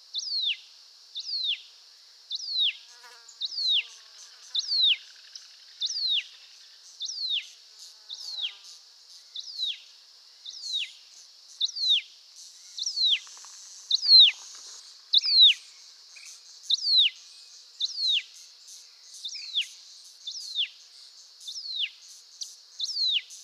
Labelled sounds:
Hutton's Vireo (Vireo huttoni)
- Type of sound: song